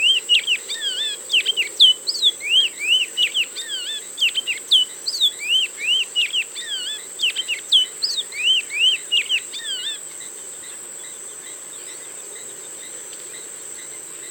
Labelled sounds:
Black-billed Seed Finch (Sporophila atrirostris)
- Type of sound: song